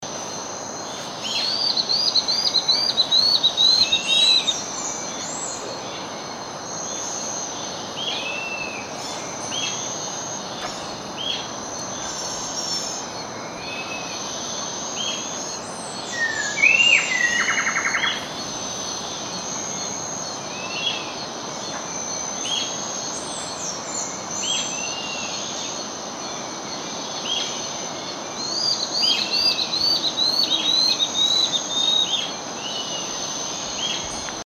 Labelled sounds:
Spotted Antbird (Hylophylax naevioides)
- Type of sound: song
- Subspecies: capnitis
- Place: Arenal Observatory Lodge, Fortuna, Costa Rica
- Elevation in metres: 750
- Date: 2019-07-16 07:00